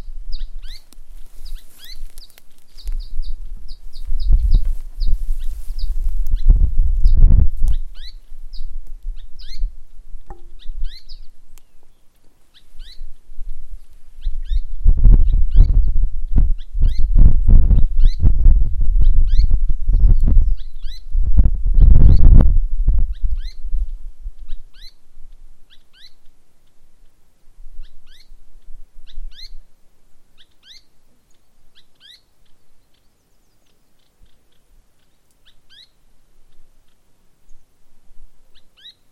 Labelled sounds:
Azara's Spinetail (Synallaxis azarae)
- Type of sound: call